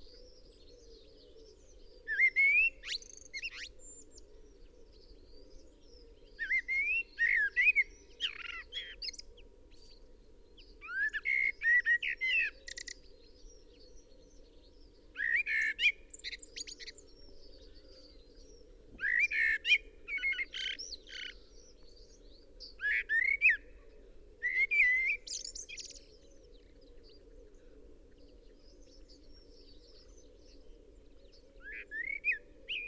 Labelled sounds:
Common Blackbird (Turdus merula)
- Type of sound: song